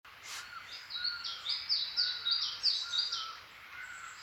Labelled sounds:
Common Chiffchaff (Phylloscopus collybita)
- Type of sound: song
- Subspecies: tristis
- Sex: male
- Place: Gamla kyrkogården, Malmö, Malmö Municipality, Skåne län, Sweden
- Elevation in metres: 5
- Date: 2020-06-08 14:00
- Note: Possible tristis. Low and high frequencies were reduced/filtered because of noise from traffic and wind. The same individual in XC567256, XC567257, XC567004, XC567005, XC567006